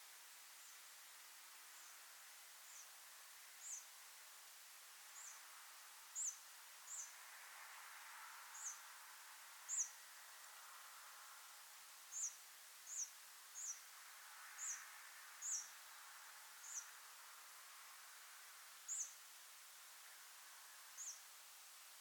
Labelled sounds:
Hawfinch (Coccothraustes coccothraustes)
- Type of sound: nocturnal flight call
- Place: Arrondissement de la Rochelle (near Saint-Martin-de-Ré), Charente-Maritime, Nouvelle-Aquitaine, France
- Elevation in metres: 10
- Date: 2021-10-15 05:30